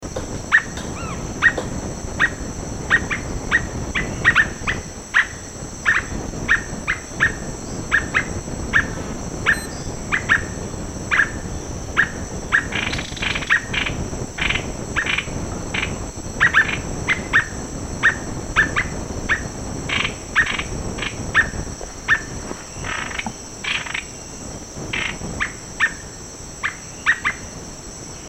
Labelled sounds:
Plumbeous Antbird (Myrmelastes hyperythrus)
- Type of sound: song
- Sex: male
- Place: Carauari, State of Amazonas, Brazil
- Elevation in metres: 100
- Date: 2014-09-11 08:30